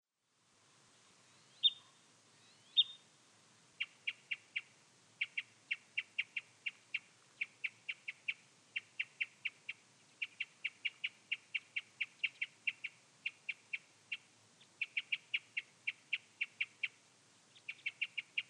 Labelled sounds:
Parrot Crossbill (Loxia pytyopsittacus)
- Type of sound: excitement call, flight call
- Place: Sillboängarna, Östervåla area, Uppland, Sweden
- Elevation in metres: 60
- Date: 2013-03-09 14:15
- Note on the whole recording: Two male crossbills sitting distantly in tree tops were lured in with Pygmy Owl sounds, and turned out to be a Parrot Crossbill together with a type C Common Crossbill. This recording starts out with two flight calls by the Parrot and then many excitement calls, the Common can be heard a few times in the background. Also see XC124562 , with the same birds